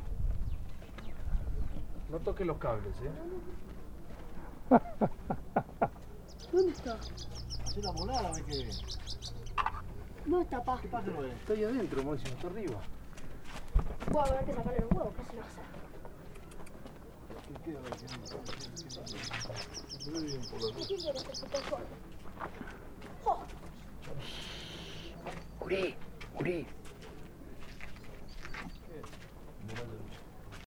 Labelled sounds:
Bright-rumped Yellow Finch (Sicalis uropigyalis)
- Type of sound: Song